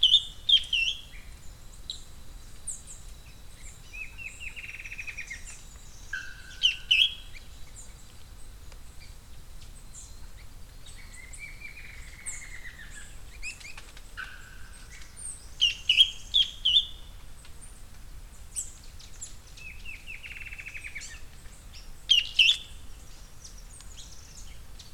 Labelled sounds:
Ferruginous Antbird (Drymophila ferruginea)